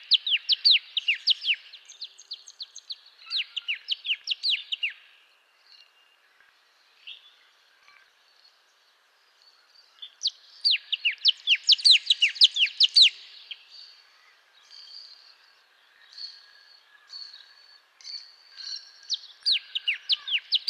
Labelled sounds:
Bolivian Blackbird (Oreopsar bolivianus)